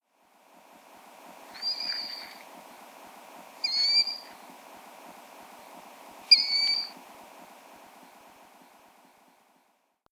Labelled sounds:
Killdeer (Charadrius vociferus)
- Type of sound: call
- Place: Philo, Mendocino County, California, United States
- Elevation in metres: 50
- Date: 1993-07-10
- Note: These recordings from 1993 and 1995 were my first recordings. I was using a 12 inch wooden salad bowl as a parabola with a clip on microphone using a AIWA stereo recorder/player. I recently found the cassettes in the garage. Recorded in the morning